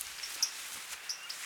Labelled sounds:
Pine Bunting (Emberiza leucocephalos)
- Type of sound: call, flight call
- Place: Ulaanbaatar, Khan-Uul, Ulaanbaatar, Mongolia
- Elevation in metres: 2000
- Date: 2022-08-25 12:00